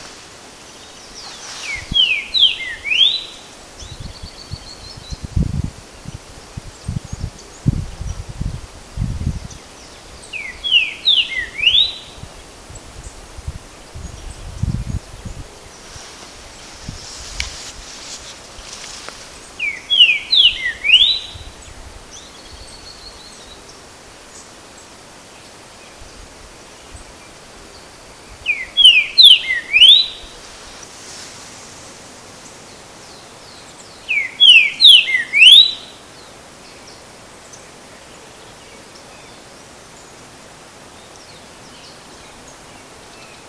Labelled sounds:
Green-winged Saltator (Saltator similis)
- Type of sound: song
- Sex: male
- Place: Vale do Quilombo, Gramado, Rio Grande do Sul state, Brazil
- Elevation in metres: 600
- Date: 2013-10-31 10:00
- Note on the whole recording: Male singing after playback